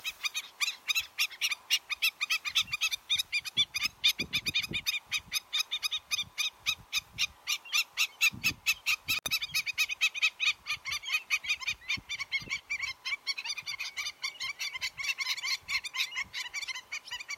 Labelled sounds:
Black-necked Stilt (Himantopus mexicanus)
- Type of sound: alarm call
- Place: Woodland/Davis Clean Water Facility, Yolo County, California, United States
- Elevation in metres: 10
- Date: 2020-06-05 17:30